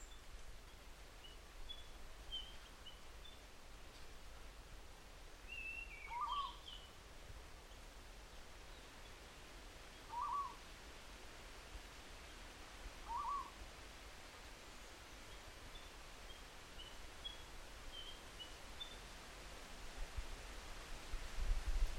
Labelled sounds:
Northern Fantail (Rhipidura rufiventris)
- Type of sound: song
- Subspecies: tenkatei
- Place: Daurendale, Roti island, Nusa Tenggara, Indonesia
- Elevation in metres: 10
- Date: 2009-08-09 09:00
- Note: Distinctive song